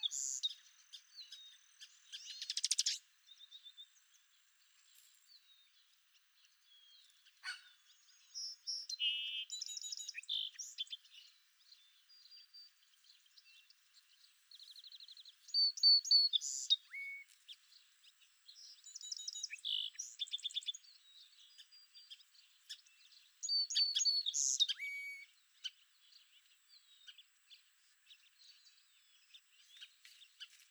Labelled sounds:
Song Sparrow (Melospiza melodia)
- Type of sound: song